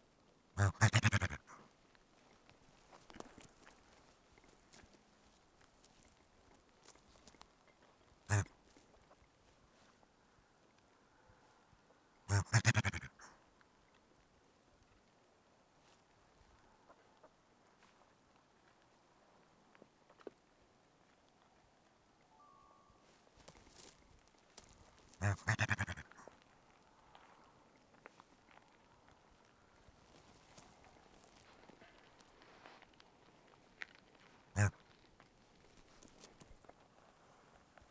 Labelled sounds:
Dusky Grouse (Dendragapus obscurus)
- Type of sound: call